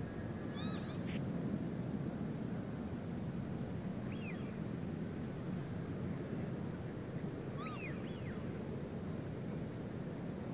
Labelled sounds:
Redwing (Turdus iliacus)
- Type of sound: nocturnal flight call